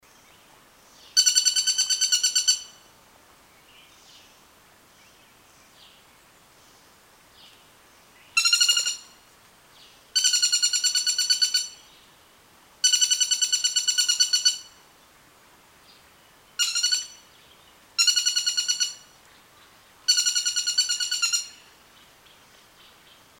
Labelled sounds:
Greater Flameback (Chrysocolaptes guttacristatus)
- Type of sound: call
- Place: Kaeng Krachan National Park, Ban Krang, KM 15-18, Phetchaburi, Thailand
- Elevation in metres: 320
- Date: 2012-12-13 11:50
- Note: Bird calling from dense understory behind visitor center, eventually flying out (after this recording was made)